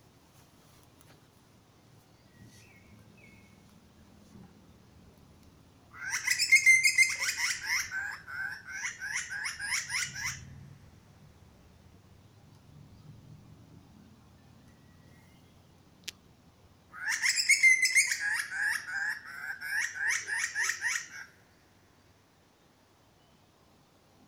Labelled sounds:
Grey Butcherbird (Cracticus torquatus)